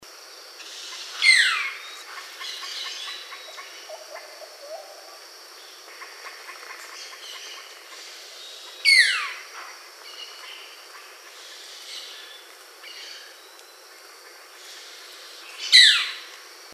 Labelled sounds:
Buff-throated Woodcreeper (Xiphorhynchus guttatus)
- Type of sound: call
- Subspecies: guttatoides
- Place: complexo cárstico rio da Conceição, Taguatinga, Tocantins, Brazil
- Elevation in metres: 550
- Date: 2012-05-09 07:30